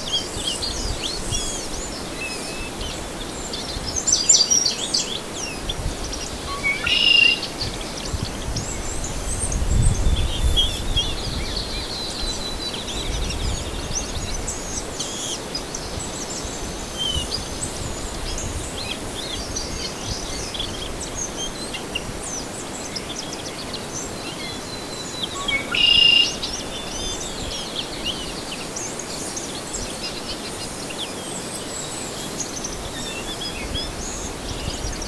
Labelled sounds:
Blue-grey Gnatcatcher (Polioptila caerulea)
- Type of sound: song